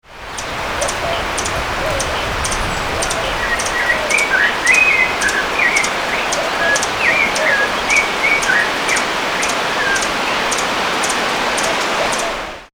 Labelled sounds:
Green-throated Mountaingem (Lampornis viridipallens)
- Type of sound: call
- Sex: male